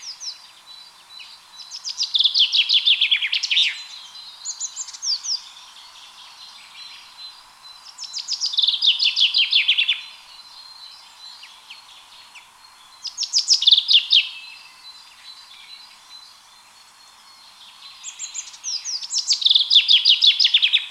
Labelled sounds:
Common Chaffinch (Fringilla coelebs)
- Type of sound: song